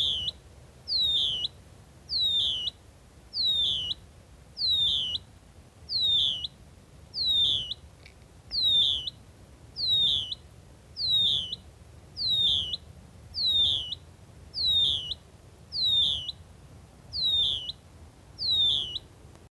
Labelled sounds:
Band-winged Nightjar (Systellura longirostris)